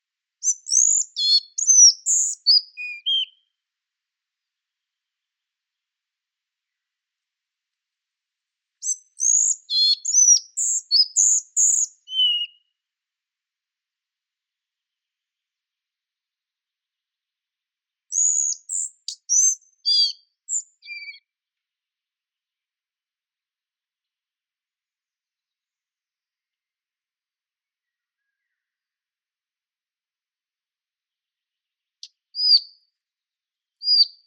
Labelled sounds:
Collared Flycatcher (Ficedula albicollis)
- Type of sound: song